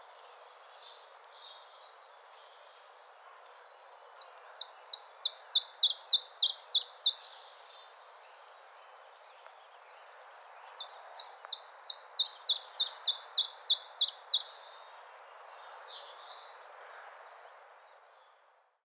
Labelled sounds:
Common Chiffchaff (Phylloscopus collybita)
- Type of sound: song